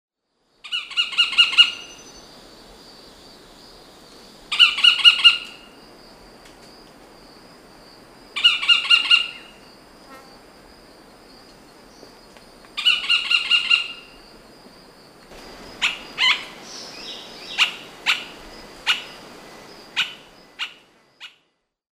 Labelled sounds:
White-eyed Foliage-gleaner (Automolus leucophthalmus)
- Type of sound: song
- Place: Porto Seguro, Bahia, Brazil
- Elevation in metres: 100
- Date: 2014-11-26 06:00